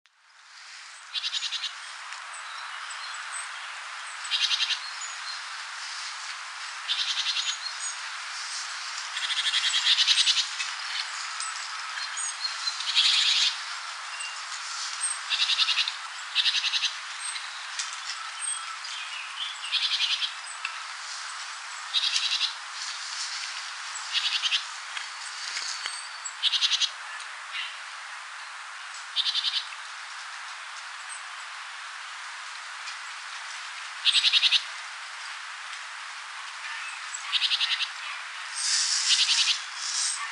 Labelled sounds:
Great Tit (Parus major)
- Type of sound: call
- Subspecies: newtoni
- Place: Carr Vale DWT Reserve, Derbyshire, England, United Kingdom
- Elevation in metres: 70
- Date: 2021-04-04 15:30